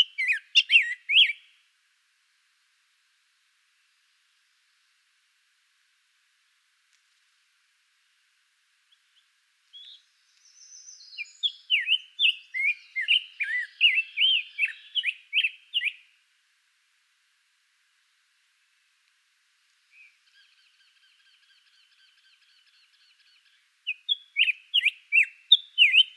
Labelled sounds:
Black-headed Grosbeak (Pheucticus melanocephalus)
- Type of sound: song